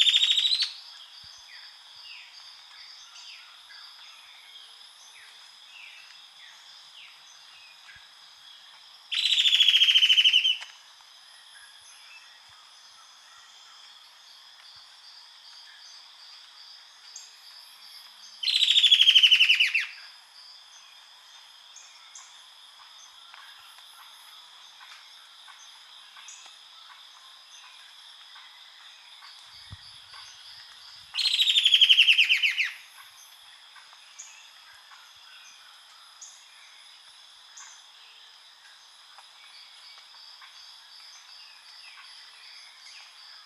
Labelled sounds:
Red-billed Scythebill (Campylorhamphus trochilirostris)
- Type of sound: song